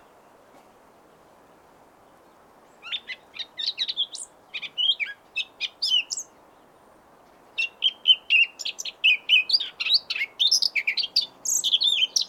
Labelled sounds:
Eurasian Blackcap (Sylvia atricapilla)
- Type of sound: song